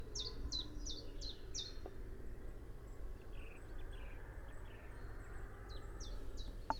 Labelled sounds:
Common Chiffchaff (Phylloscopus collybita)
- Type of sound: song
- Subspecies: collybita
- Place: Ryedale District (near West Lutton), North Yorkshire, England, United Kingdom
- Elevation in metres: 100
- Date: 2018-04-07 07:14